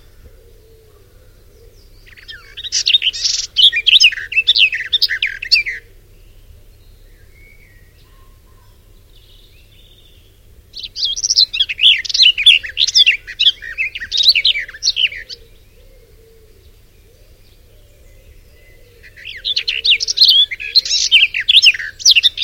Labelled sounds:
Garden Warbler (Sylvia borin)
- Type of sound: song